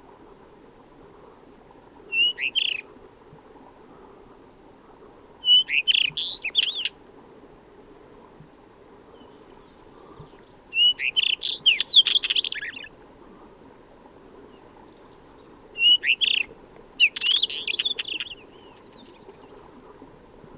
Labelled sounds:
Northern Wheatear (Oenanthe oenanthe)
- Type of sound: song